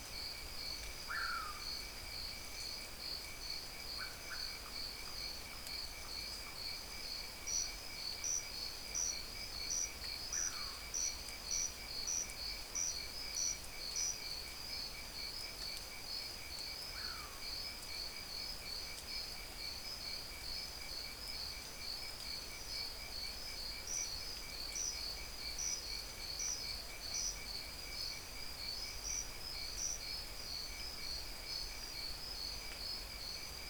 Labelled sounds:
Ocellated Poorwill (Nyctiphrynus ocellatus)
- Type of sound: song